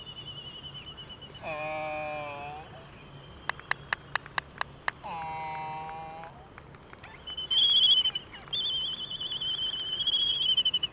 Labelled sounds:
Laysan Albatross (Phoebastria immutabilis)
- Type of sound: call, song
- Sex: female, male
- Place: Sand Island, Midway Atoll, United States
- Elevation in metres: 10
- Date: 1997-12-22 05:30
- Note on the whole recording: Three laysans dancing ... parabolic ... unfiltered ... overmodulated in parts